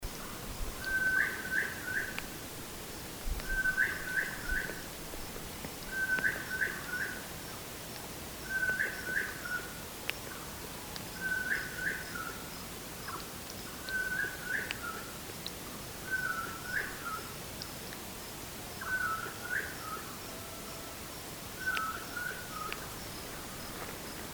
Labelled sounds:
Quebracho Crested Tinamou (Eudromia formosa)
- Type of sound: song
- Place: Taco Pozo, Chaco Province, Argentina
- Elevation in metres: 260
- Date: 2014-05-16 17:30
- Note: Indiviual singing after playback, there was another individual seen nearby